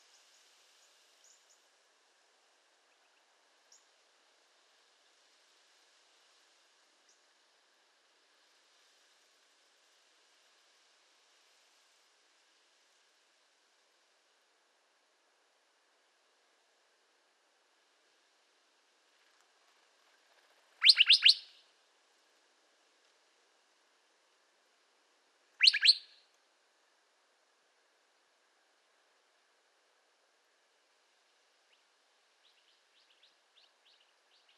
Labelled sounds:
Curve-billed Thrasher (Toxostoma curvirostre)
- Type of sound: dawn calling